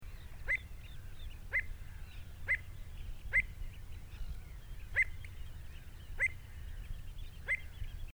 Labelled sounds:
Pied Avocet (Recurvirostra avosetta)
- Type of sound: call
- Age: adult
- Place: Frampton Marsh, Lincolnshire, United Kingdom
- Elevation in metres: 10
- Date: 2021-07-21 06:00
- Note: Calls from bird on pool behind sea wall